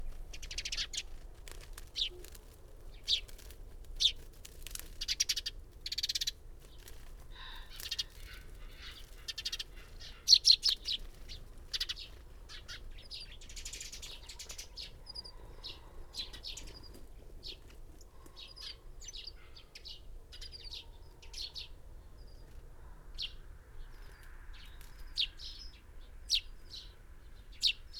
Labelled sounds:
Eurasian Tree Sparrow (Passer montanus)
- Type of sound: call
- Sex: female, male
- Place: Ryedale District (near West Lutton), North Yorkshire, England, United Kingdom
- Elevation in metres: 100
- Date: 2014-01-05 07:54